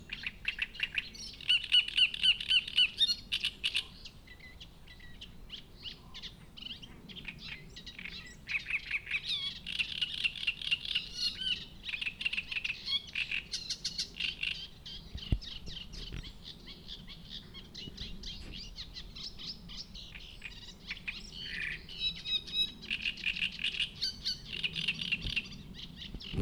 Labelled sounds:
Great Reed Warbler (Acrocephalus arundinaceus)
- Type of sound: song
- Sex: male
- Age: adult
- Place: Époisses, Côte-d'Or, Bourgogne-Franche-Comté, France
- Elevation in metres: 240
- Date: 2021-05-16 10:00